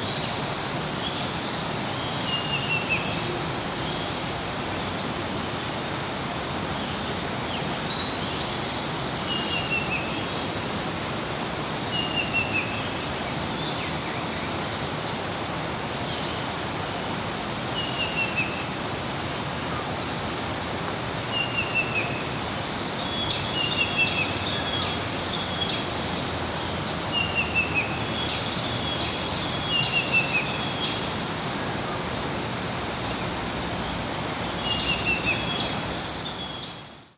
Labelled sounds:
Banded Bay Cuckoo (Cacomantis sonneratii)
- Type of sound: song